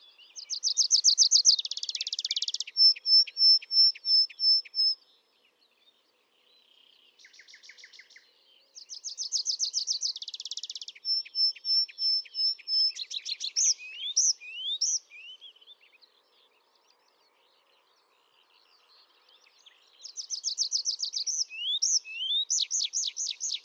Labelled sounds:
Tree Pipit (Anthus trivialis)
- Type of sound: song
- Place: Davron, Yvelines, Île-de-France, France
- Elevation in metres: 110
- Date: 2020-05-02 07:00